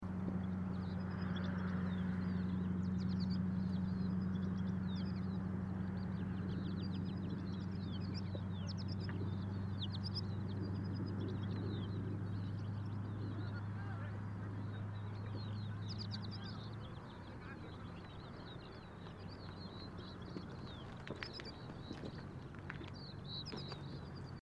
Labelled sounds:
Rufous-capped Lark (Calandrella eremica)
- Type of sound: song
- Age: adult
- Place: Al Habala, Ohd Rofida, Aseer Province, Saudi Arabia
- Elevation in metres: 2400
- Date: 2022-08-17 16:00